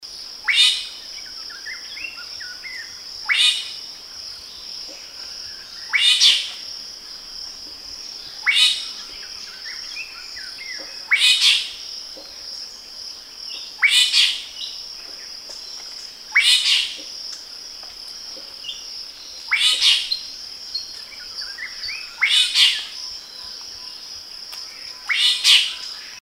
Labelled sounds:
Mountain Sooty Boubou (Laniarius poensis)
- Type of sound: Duet, song
- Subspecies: camerunensis
- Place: Mount Cameroon, Cameroon
- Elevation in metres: 1300
- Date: 2012-03-27
- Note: Two birds moving through open understory next to the trail